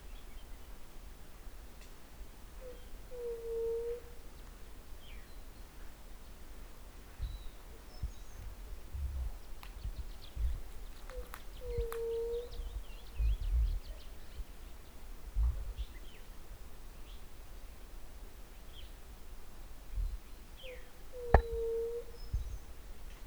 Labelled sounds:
White-tipped Dove (Leptotila verreauxi)
- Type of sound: song